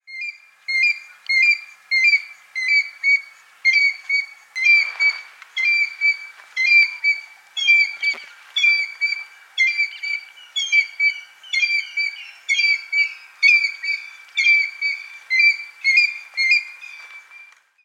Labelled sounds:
African Grey Hornbill (Lophoceros nasutus)
- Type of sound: song
- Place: Pointe Saint-Georges, Oussouye, Casamance, Senegal
- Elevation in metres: 10
- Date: 2023-02-09 15:00